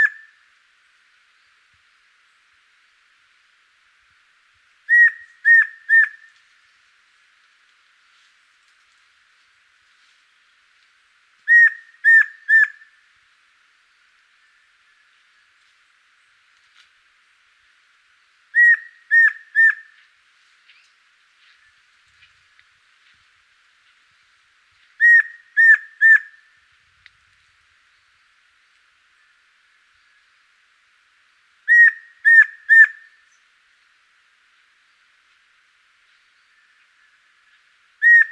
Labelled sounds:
Red-and-white Antpitta (Grallaria erythroleuca)
- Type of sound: song